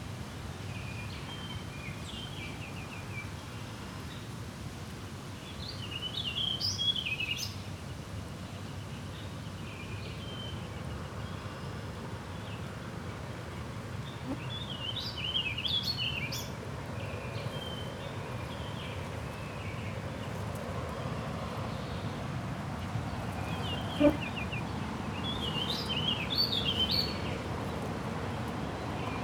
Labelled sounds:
Warbling Vireo (Vireo gilvus)
- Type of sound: song